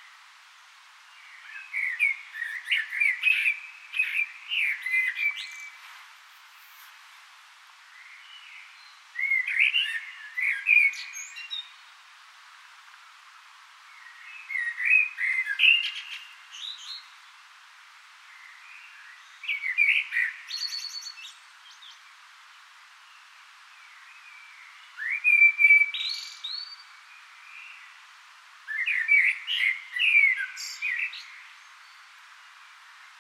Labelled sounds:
Common Blackbird (Turdus merula)
- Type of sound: song